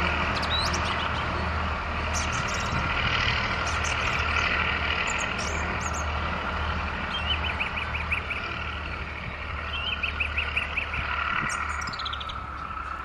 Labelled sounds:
Song Thrush (Turdus philomelos)
- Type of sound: song